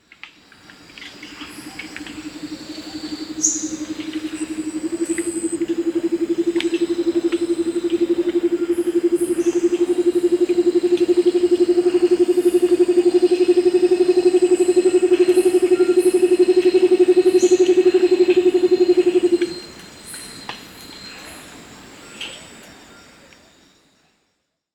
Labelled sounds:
White-fronted Scops Owl (Otus sagittatus)
- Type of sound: song
- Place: KM 16-18, Kaengkrachan NP, Thailand
- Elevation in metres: 380
- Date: 2016-04-22 20:00